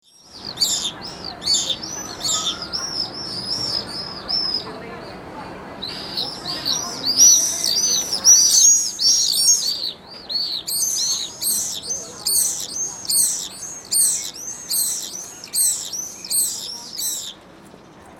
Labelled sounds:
Common Swift (Apus apus)
- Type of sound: call, flight call
- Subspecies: pekinensis
- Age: adult
- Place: Beijing, Beijing, China
- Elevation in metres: 50
- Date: 2019-05-11 19:22